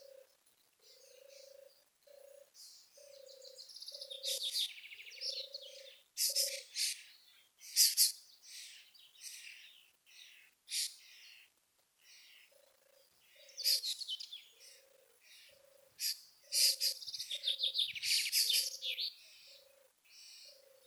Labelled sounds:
European Turtle Dove (Streptopelia turtur)
- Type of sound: song